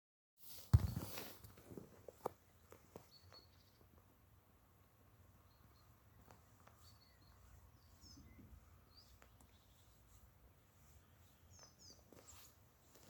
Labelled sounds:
Coal Tit (Periparus ater)
- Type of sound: call
- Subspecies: ater
- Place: Gmina Kęty (near Kęty), Powiat oświęcimski, Małopolskie, Poland
- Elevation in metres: 280
- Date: 2021-11-22 8:40
- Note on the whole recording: habitat: garden with conifers